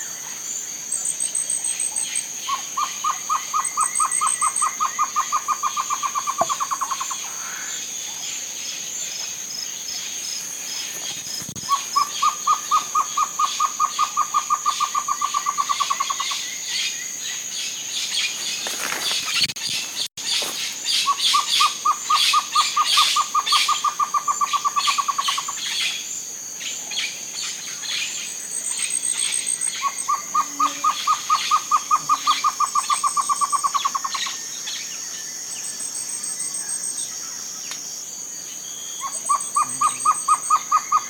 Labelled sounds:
Great Antshrike (Taraba major)
- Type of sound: song